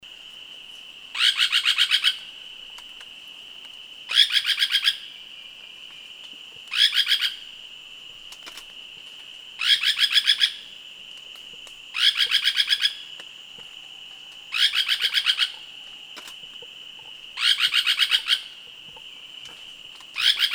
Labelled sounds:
Para Foliage-gleaner (Automolus paraensis)
- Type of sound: canto
- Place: Acampamento do IFT - M1, Paragominas-PA, Pará, Brazil
- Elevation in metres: 159
- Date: 2017-04-09 09:20
- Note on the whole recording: remarks:Muito grilo; habitat:Amazônia - Centro Belém; recorder:Sony PCM-M10; microphone:Sennheiser ME-066; volume setting:4.; weather:Ensolarado